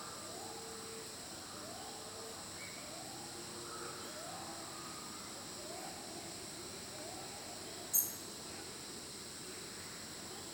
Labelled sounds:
Pacific Emerald Dove (Chalcophaps longirostris)
- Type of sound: song